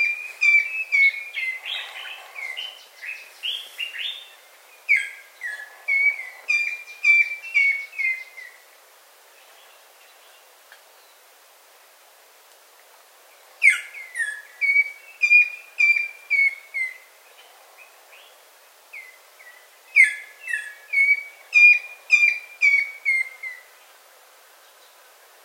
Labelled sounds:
Blue-breasted Kingfisher (Halcyon malimbica)
- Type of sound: song